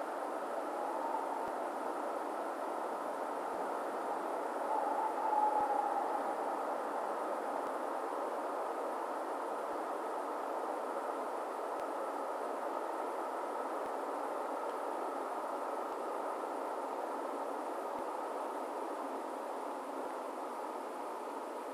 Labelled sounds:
Tawny Owl (Strix aluco)